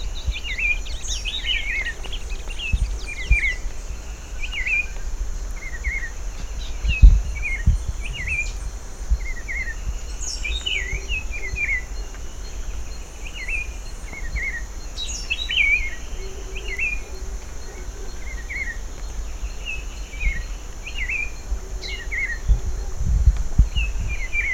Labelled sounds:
Buff-throated Saltator (Saltator maximus)